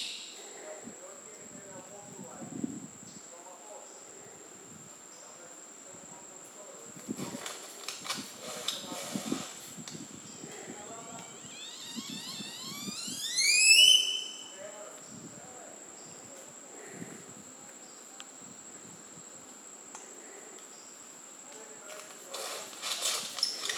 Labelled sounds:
Great-tailed Grackle (Quiscalus mexicanus)
- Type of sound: song